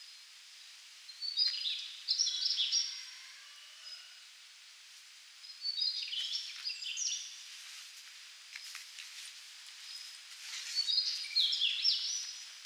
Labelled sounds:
Daurian Redstart (Phoenicurus auroreus)
- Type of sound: song
- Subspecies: auroreus
- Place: Beijing, Beijing Shi, China
- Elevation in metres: 800
- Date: 2021-06-30 04:13